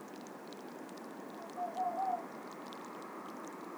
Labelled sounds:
Tawny Owl (Strix aluco)
- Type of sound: song
- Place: Kerlouan, France
- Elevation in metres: 10
- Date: 2023-12-16 23:00